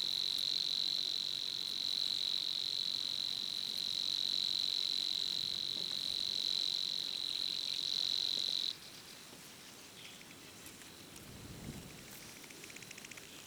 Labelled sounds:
Savi's Warbler (Locustella luscinioides)
- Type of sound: song